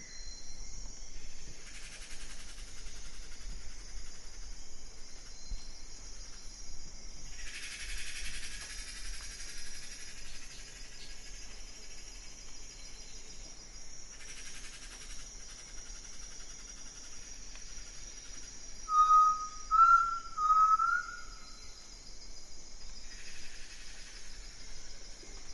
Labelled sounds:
Undulated Tinamou (Crypturellus undulatus)
- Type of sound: song